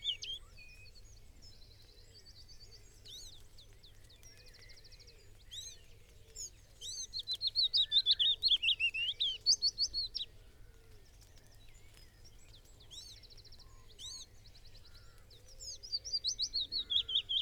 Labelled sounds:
Willow Warbler (Phylloscopus trochilus)